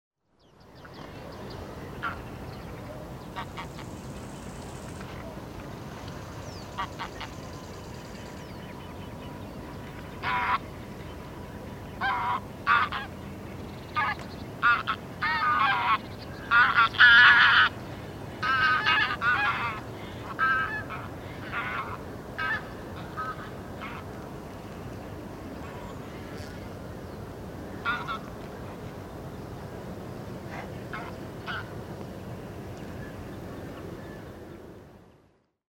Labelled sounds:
Greylag Goose (Anser anser)
- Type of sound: flight call
- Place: Walsoorden, Hulst, Zeeland, Netherlands
- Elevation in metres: 0
- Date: 2020-09-20 09:00
- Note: Small group flying by